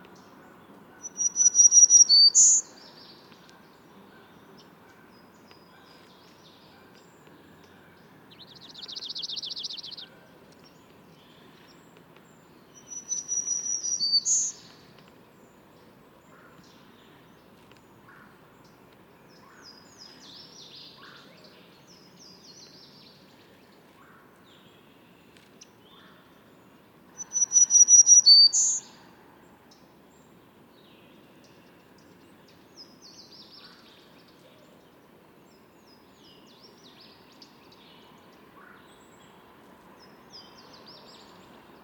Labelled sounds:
Black-throated Green Warbler (Setophaga virens)
- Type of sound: song